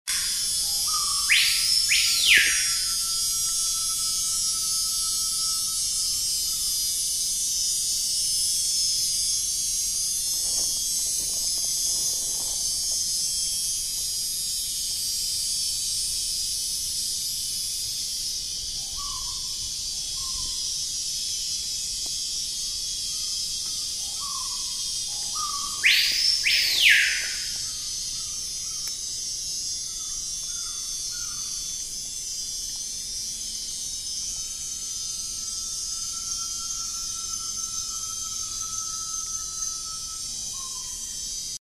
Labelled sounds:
Brazilian Tinamou (Crypturellus strigulosus)
- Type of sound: song
- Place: Bacia 157, Santarem, Brazil
- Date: 2011-02-02 09:14